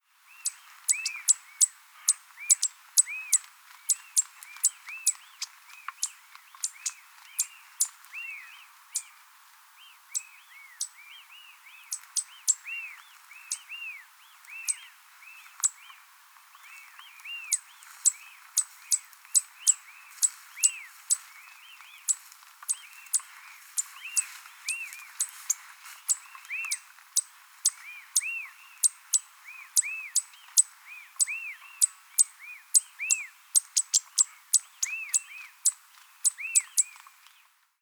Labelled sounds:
Grassland Yellow Finch (Sicalis luteola)
- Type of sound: alarm call
- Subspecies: luteiventris
- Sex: female, male
- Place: Cerro Phillppi - Puerto Varas, Chile
- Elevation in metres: 130
- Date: 2017-02-03 17:00